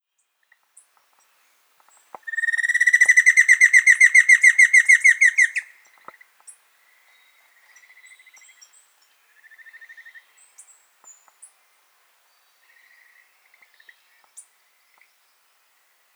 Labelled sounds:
Giant Antshrike (Batara cinerea)
- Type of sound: song
- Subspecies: argentina
- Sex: female
- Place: Calilegua NP, Jujuy, Argentina
- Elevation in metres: 1700
- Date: 2017-11-16 13:30
- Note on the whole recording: The bird was singing a bit far away in a forested valley. A brief playback brought it quite close and then female-type bird kept singing for minutes